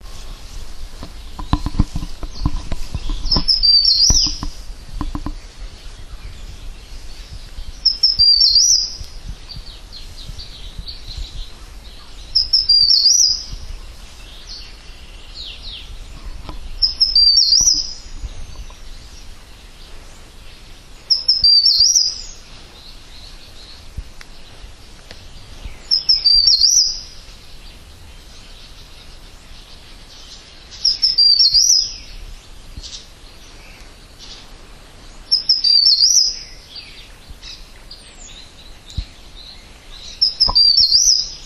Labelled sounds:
Isthmian Wren (Cantorchilus elutus)
- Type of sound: song
- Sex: male
- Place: El Valle de Antón, Antón, Provincia de Coclé, Panama
- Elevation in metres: 600
- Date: 2020-05-20 07:00
- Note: The recording is not modified in any way. Bird in the backyard of my house. The bird moves around the bushes of the garden looking for food and singing every morning and late in the afternoon. The bird behaves like a male. The plumage is in very good condition